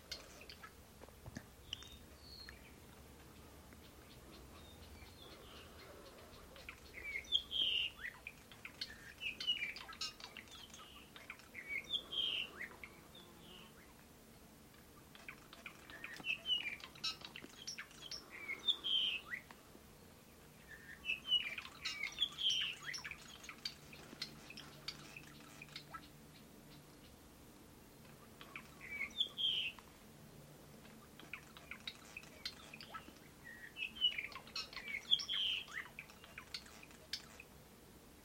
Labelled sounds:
Apapane (Himatione sanguinea)
- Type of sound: song